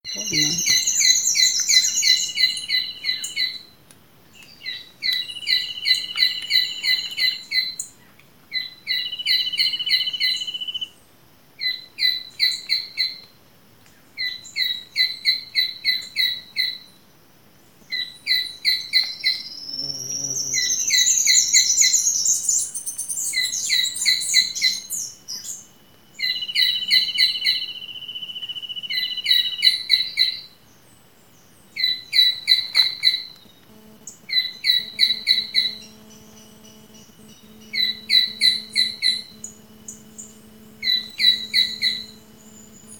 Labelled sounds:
Western Woodhaunter (Automolus virgatus)
- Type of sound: song
- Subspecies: cordobae
- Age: adult
- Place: RNA Arrierito Antioqueño, Anorí, Antioquia, Colombia
- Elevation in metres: 1800
- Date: 2019-12-27 09:45